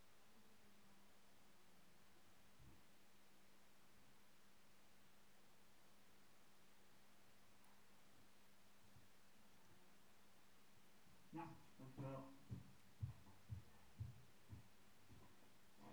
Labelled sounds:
Prenj Meadow Bush-cricket (Metrioptera prenjica)
- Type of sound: calling song